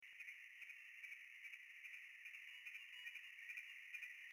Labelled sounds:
Virginia Rail (Rallus limicola)
- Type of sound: song
- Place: Great Marsh, PA, United States
- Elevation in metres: 260
- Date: 2020-03-24 06:52